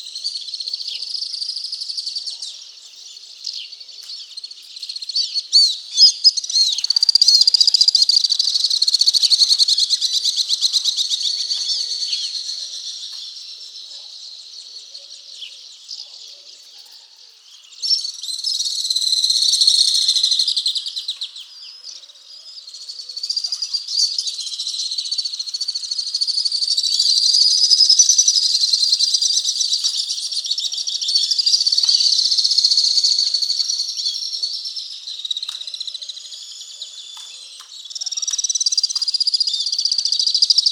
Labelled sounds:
Alpine Swift (Tachymarptis melba)